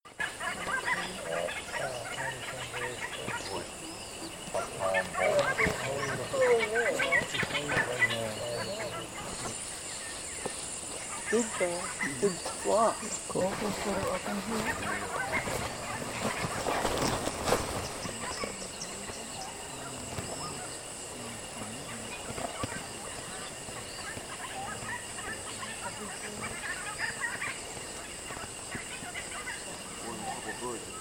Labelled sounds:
Bates's Swift (Apus batesi)
- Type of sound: flight call
- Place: Nsuta Forest, Ghana
- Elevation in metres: 60
- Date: 2019-03-25 08:00
- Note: The swifts were flying overhead but there was much background noise, so only incipient screaming flight notes picked up, now in edited and amplified version, better then nothing!